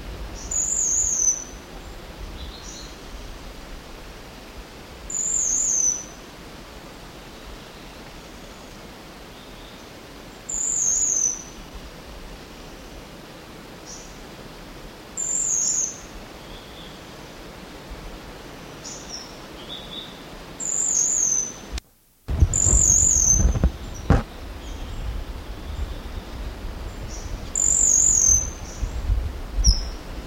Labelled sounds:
Sulawesi Bush Warbler (Locustella castanea)
- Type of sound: song